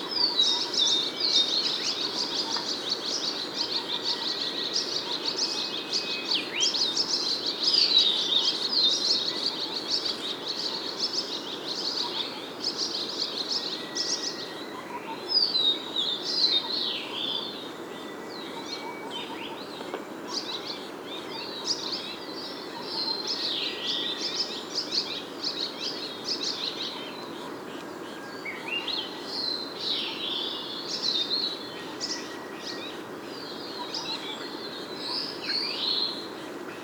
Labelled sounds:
Taiwan Yuhina (Yuhina brunneiceps)
- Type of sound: call